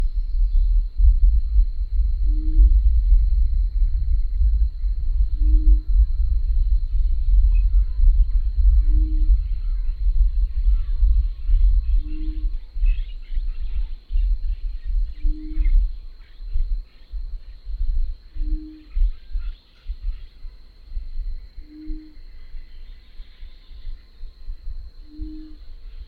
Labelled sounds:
White-throated Quail-Dove (Zentrygon frenata)
- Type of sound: song
- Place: Samaipata (near Cuevas), Florida, Departamento de Santa Cruz, Bolivia
- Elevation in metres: 1400
- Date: 2020-12-08 07:00